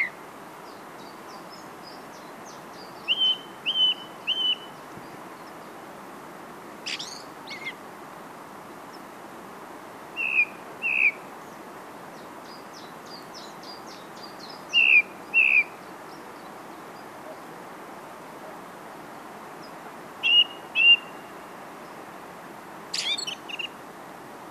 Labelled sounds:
Ring Ouzel (Turdus torquatus)
- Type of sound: song